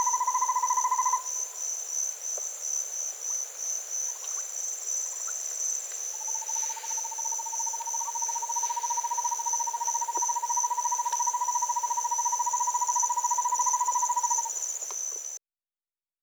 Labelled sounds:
Buff-fronted Owl (Aegolius harrisii)
- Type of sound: song